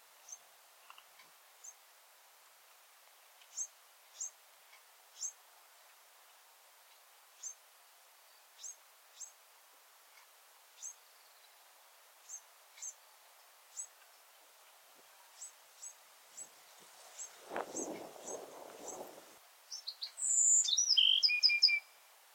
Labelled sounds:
Bewick's Wren (Thryomanes bewickii)